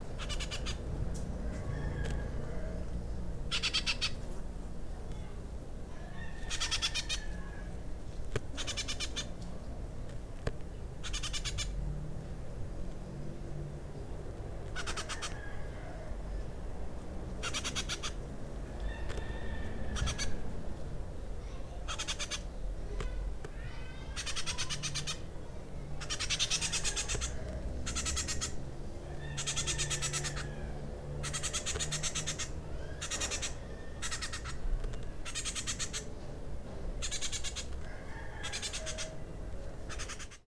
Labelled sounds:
Black-backed Oriole (Icterus abeillei)
- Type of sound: call
- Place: Tlalpan (near Ciudad de México), Ciudad de México, Mexico
- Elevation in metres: 2500
- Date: 2016-08-16 10:00
- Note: Use Microphone Parabolic Ornitronik 13 inches